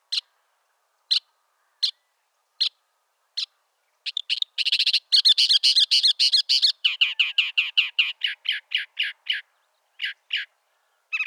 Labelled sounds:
Northern Mockingbird (Mimus polyglottos)